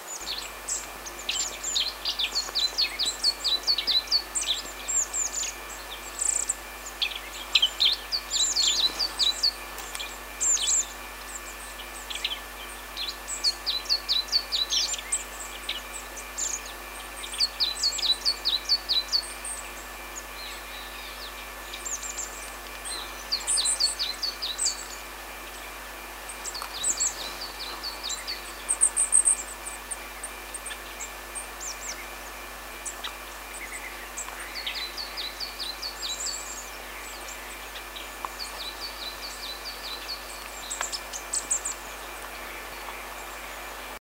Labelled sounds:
Coal Tit (Periparus ater)
- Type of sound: call